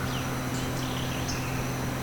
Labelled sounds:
Golden-headed Manakin (Ceratopipra erythrocephala)
- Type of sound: song
- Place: Asa Wright Nature Center, Trinidad & Tobago
- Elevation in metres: 500
- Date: 1989-07-17